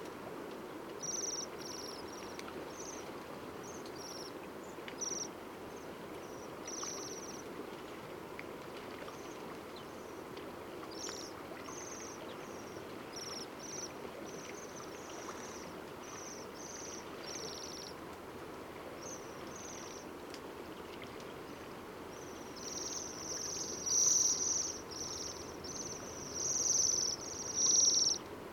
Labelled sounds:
Bohemian Waxwing (Bombycilla garrulus)
- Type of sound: call